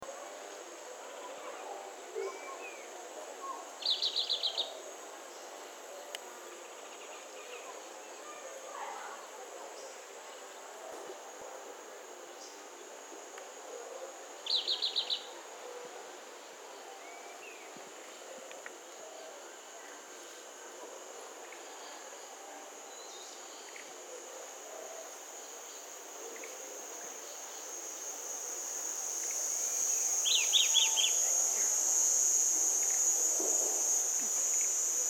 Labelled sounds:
Red-billed Tyrannulet (Zimmerius cinereicapilla)
- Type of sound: song
- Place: Along hellish road between Bellavista and Plataforma, San Martin, Peru
- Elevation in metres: 900
- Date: 2013-09-20 13:21
- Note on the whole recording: Great birds, really nice to hear and see them! Not uncommon along this part of the road, regularly heard (nice scientific remarks backed-up by no counts whatsoever :) ! High-pass < 300Hz, volume up